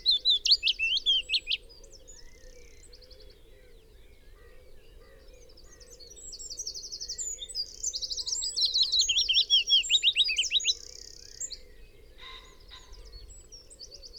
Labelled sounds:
Willow Warbler (Phylloscopus trochilus)
- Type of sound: song